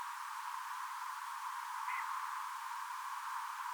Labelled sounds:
Little Bittern (Ixobrychus minutus)
- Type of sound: flight call
- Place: Savigny-sur-Orge, Essonne, Île-de-France, France
- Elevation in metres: 50
- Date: 2018-09-01 00:30
- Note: 1 call in flight during night migration at 0h38